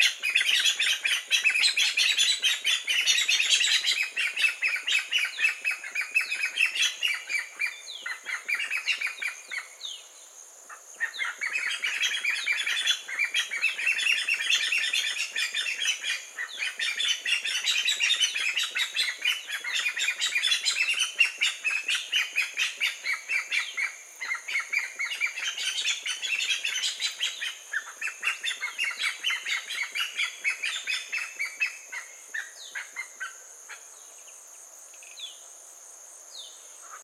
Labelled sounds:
Woodford's Rail (Hypotaenidia woodfordi)
- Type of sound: song